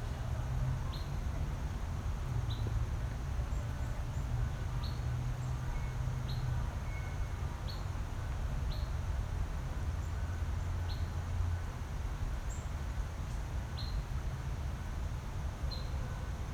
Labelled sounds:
Hammond's Flycatcher (Empidonax hammondii)
- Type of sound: call